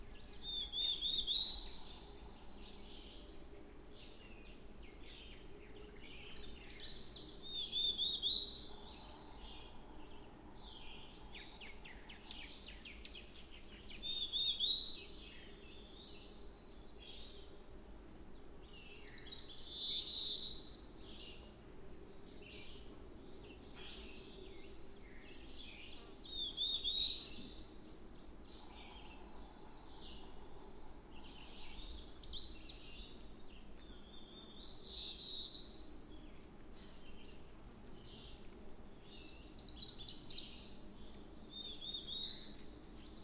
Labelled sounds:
Black-throated Blue Warbler (Setophaga caerulescens)
- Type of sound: song
- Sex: male
- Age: adult
- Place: North East (near Salisbury), Litchfield County, Connecticut, United States
- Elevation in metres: 600
- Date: 2021-05-26 09:30
- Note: Two males calling against each other. Canopy of mixed deciduous forest. Brace Mtn Trail parking area. No modification of recording